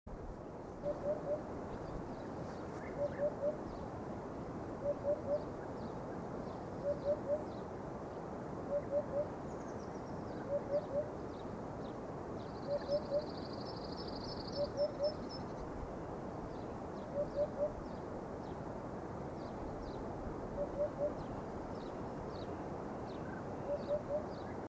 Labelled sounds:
Eurasian Hoopoe (Upupa epops)
- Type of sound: song
- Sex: male
- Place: área recreativa del real de la jara, sevilla, andalucía, Spain
- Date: 2015-06-15
- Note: El lugar es una zona recreativa consistente en zona de merenderos y barbacoa y también senderos que atraviesan el ecosistema natural. Hay una charca serrana con carrizos y demás vegetación riparia, zonas adehesadas con grandes encinas y alcornoques, tierras de cultivo de anuales y algún arroyo, además de explotaciones porcinas